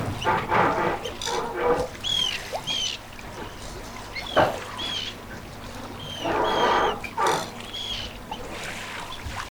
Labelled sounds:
Arctic Tern (Sterna paradisaea)
- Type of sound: flight call
- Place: North Sea, offshore, Germany
- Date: 2010-08-06
- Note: AD, JUV